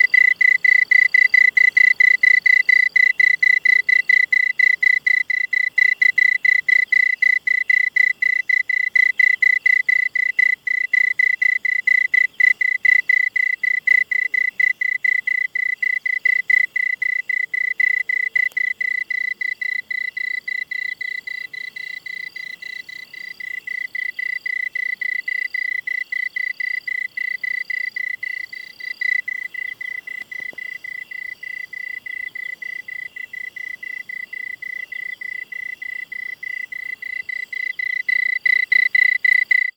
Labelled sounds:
Oecanthus filiger
- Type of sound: calling song